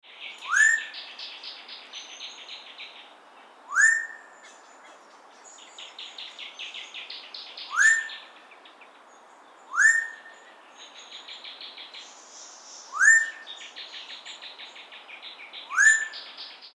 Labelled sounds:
Pollen's Vanga (Xenopirostris polleni)
- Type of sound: song
- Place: Ranomafana National Park, Madagascar
- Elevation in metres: 950
- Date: 2019-08-09